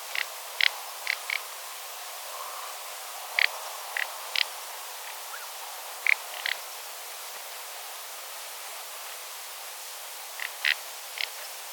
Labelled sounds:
Little Bustard (Tetrax tetrax)
- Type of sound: song